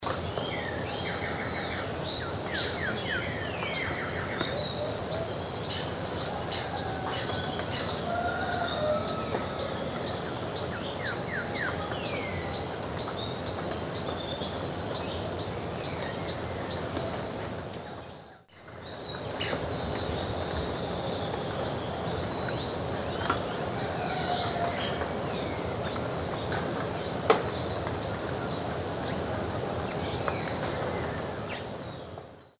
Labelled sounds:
Yellow-browed Tody-Flycatcher (Todirostrum chrysocrotaphum)
- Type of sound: song
- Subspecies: guttatum
- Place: Morona-Santiago: e-slope Cord. de Cutucú: Uuntsuants, Ecuador
- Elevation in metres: 560
- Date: 2002-02-03 07:00